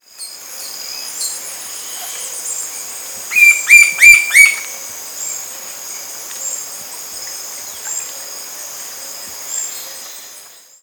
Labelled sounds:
Cream-colored Woodpecker (Celeus flavus)
- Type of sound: song
- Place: Route de Guatemala (Kourou), French Guiana
- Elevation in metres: 10
- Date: 2020-07-31 17:30